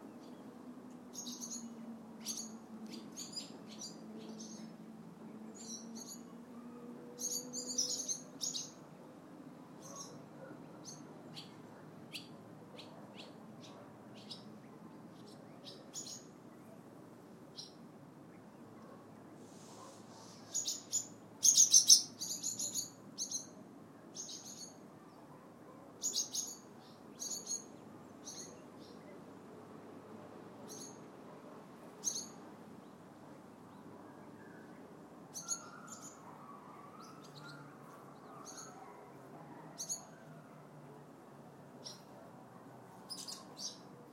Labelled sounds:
Barn Swallow (Hirundo rustica)